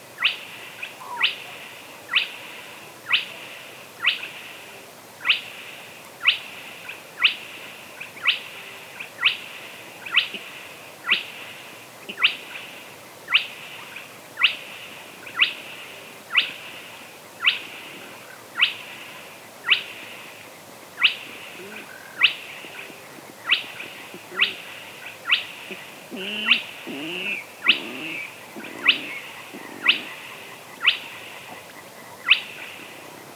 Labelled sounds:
Spotted Crake (Porzana porzana)
- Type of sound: song